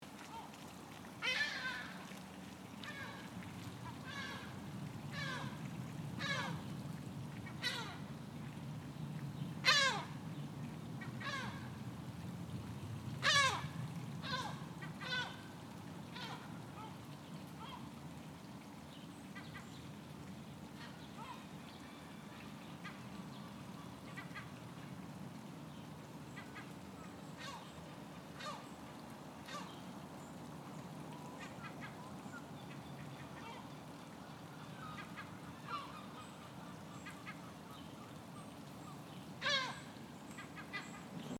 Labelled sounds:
Lesser Black-backed Gull (Larus fuscus)
- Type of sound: call, flight call
- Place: Bergen, Bergen, Hordaland, Norway
- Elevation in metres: 0
- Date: 2019-06-29 09:30
- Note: Calls and flight calls from birds occupying rooftops